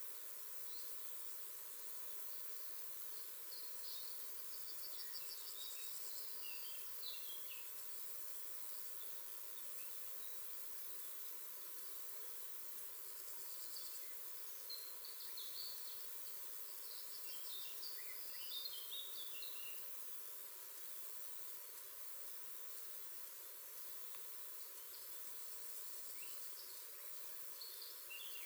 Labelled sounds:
Eurasian Blackcap (Sylvia atricapilla)
- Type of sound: song